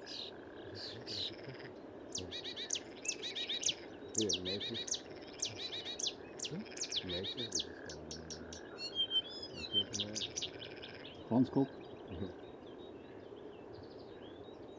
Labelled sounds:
Blyth's Reed Warbler (Acrocephalus dumetorum)
- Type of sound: song